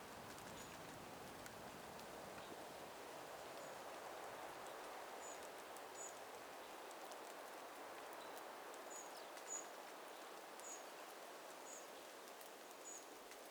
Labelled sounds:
Eurasian Wren (Troglodytes troglodytes)